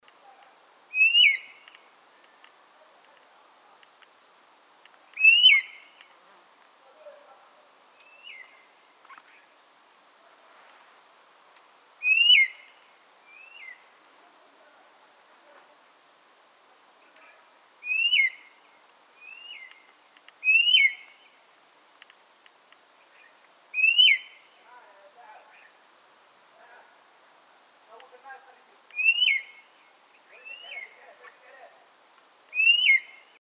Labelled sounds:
Tristram's Starling (Onychognathus tristramii)
- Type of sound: call
- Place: Tanomah Tourist Park, Aseer Province, Saudi Arabia
- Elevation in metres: 2300
- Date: 2021-11-30 10:21